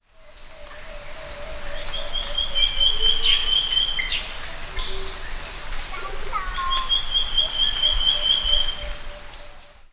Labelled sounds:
Short-crested Monarch (Hypothymis helenae)
- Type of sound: song
- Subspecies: agusanae
- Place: PICOP, Philippines
- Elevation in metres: 150